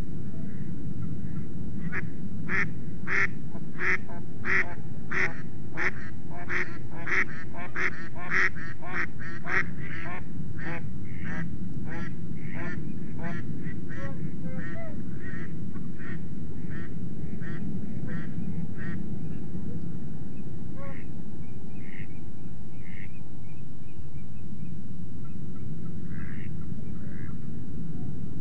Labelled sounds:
Mallard (Anas platyrhynchos)
- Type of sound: call